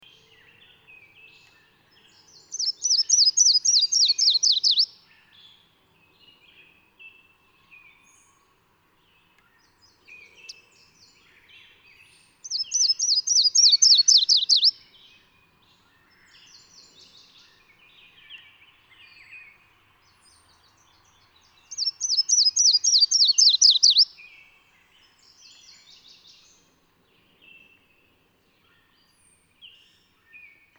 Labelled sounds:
Yellow-throated Warbler (Setophaga dominica)
- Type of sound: call, song
- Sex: male
- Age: adult
- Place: Mississippi Palisades State Park (near Savanna), Carroll, Illinois, United States
- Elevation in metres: 200
- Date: 2021-05-16 07:41